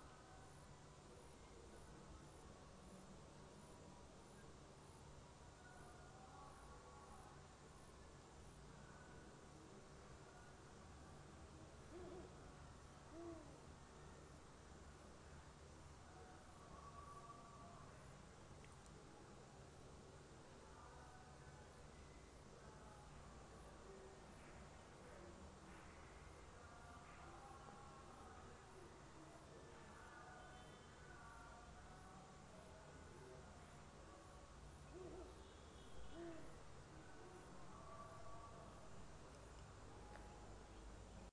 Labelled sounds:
Greyish Eagle-Owl (Bubo cinerascens)
- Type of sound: call